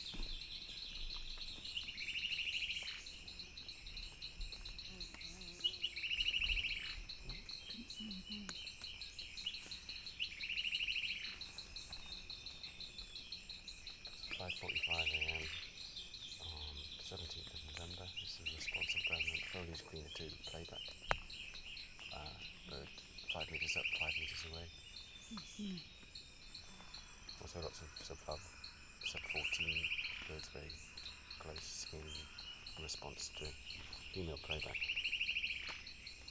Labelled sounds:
Brown-rumped Foliage-gleaner (Automolus melanopezus)
- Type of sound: song